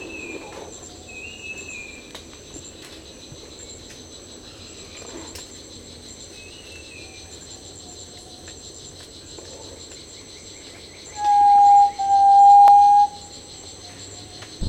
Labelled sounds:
Slaty-breasted Tinamou (Crypturellus boucardi)
- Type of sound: song